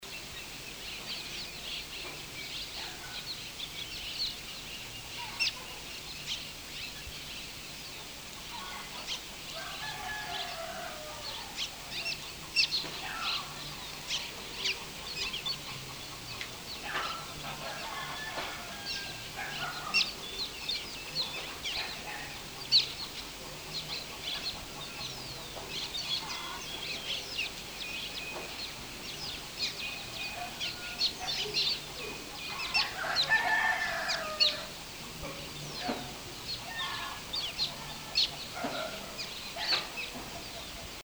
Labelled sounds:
Chestnut-collared Swallow (Petrochelidon rufocollaris)
- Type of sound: call
- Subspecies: aequatorialis
- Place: Sozoranga, Loja, Ecuador
- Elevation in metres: 1700
- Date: 1998-04-26
- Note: Nesting colony in a one star hotel into Sozoranga city